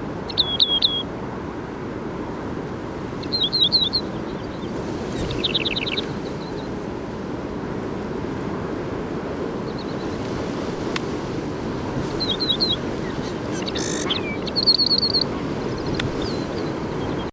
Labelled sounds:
Grass Wren (Cistothorus platensis)
- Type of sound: song